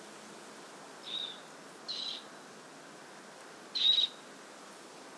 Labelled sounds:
Dunlin (Calidris alpina)
- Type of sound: call, flight call, nocturnal flight call
- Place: Knott End-on-Sea, Fylde, Lancashire, England, United Kingdom
- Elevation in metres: 0
- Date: 2017-09-23 21:16